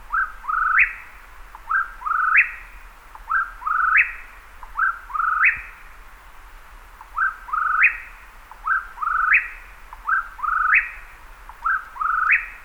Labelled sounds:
Mexican Whip-poor-will (Antrostomus arizonae)
- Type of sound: song